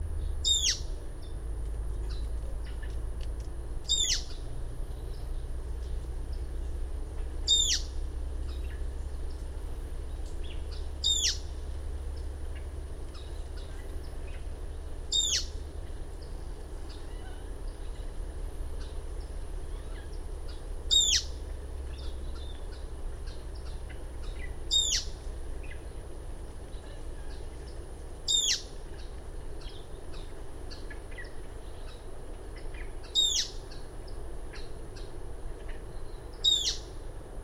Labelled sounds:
Social Flycatcher (Myiozetetes similis)
- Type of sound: call
- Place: Rancho Isla, Papantla, Veracruz, Mexico
- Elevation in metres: 180
- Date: 2017-01-21 14:00